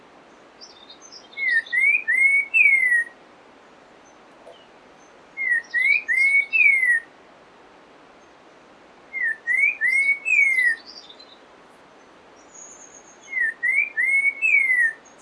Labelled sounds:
Red-faced Liocichla (Liocichla phoenicea)
- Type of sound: call, song
- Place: Talkharka, East Sikkim, Sikkim, India
- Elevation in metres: 1900
- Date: 2019-10-22 16:03